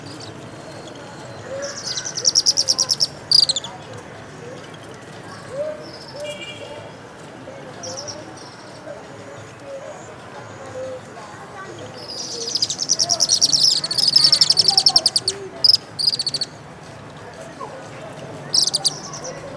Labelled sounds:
African Palm Swift (Cypsiurus parvus)
- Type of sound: flight call
- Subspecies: brachypterus
- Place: Santo Antonio, Principe, Sao Tome
- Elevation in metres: 110
- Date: 2016-07-14 14:00